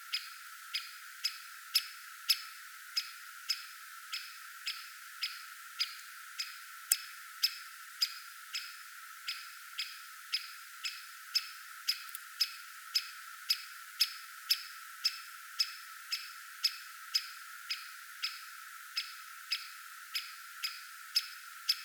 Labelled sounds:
Great Spotted Woodpecker (Dendrocopos major)
- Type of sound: call